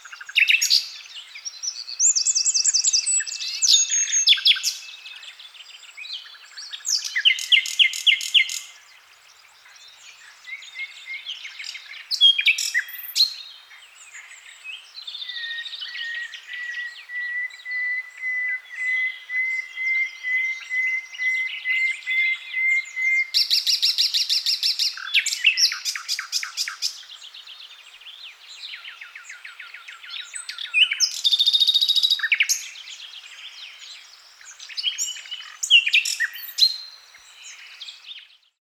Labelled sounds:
Common Nightingale (Luscinia megarhynchos)
- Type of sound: song